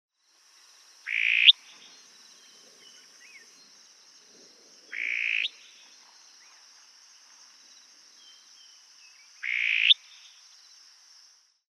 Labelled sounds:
Croaking Cisticola (Cisticola natalensis)
- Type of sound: song
- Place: Mutinondo Wilderness area, Northern Province, Zambia
- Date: 2017-12-13 09:00